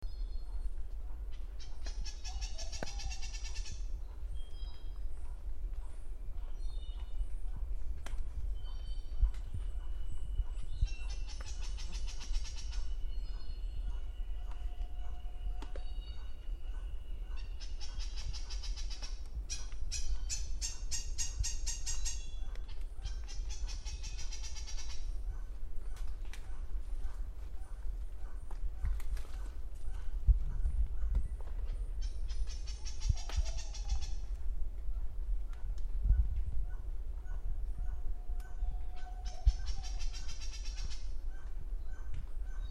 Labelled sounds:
Lineated Foliage-gleaner (Syndactyla subalaris)
- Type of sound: song
- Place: Ecuador Mindo, Pichincha, Ecuador
- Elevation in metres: 1500
- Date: 2006-07-11 9:00